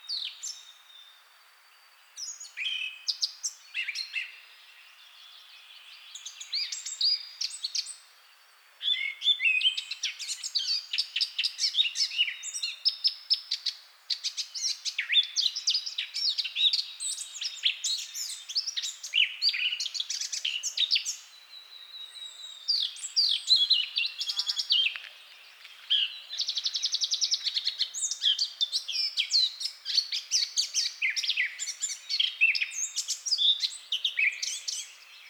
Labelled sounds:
Eurasian Blackcap (Sylvia atricapilla)
- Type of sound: song